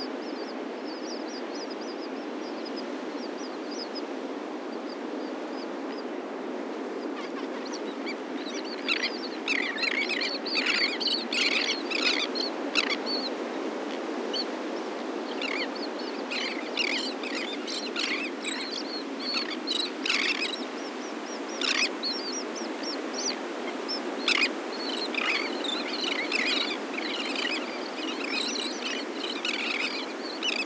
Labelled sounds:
Elegant Tern (Thalasseus elegans)